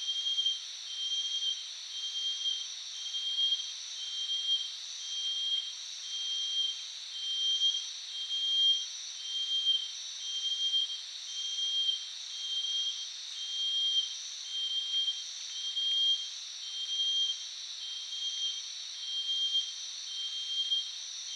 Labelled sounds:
Yellow-breasted Tailorbird (Orthotomus samarensis)